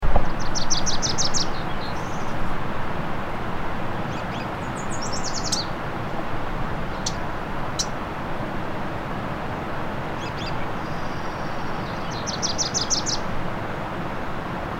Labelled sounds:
Wilson's Warbler (Cardellina pusilla)
- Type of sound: song
- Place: Nature Conservancy South Fork Preserve, San Miguel County, Colorado, United States
- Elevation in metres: 2500
- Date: 2014-05-29 14:30